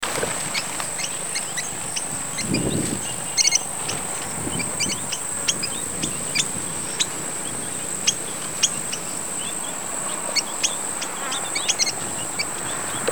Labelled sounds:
Crimson Finch (Neochmia phaeton)
- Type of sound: call
- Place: Wayau, Indonesia
- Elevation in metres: 2
- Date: 2019-08-29 15:10